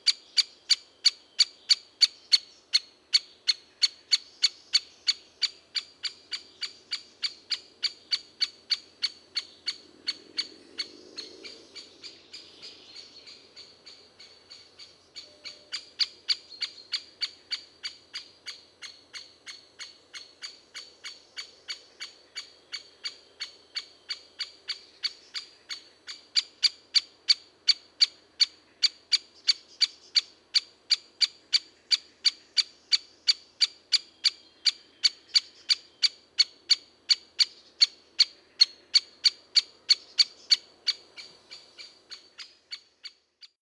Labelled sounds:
Great Spotted Woodpecker (Dendrocopos major)
- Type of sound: alarm call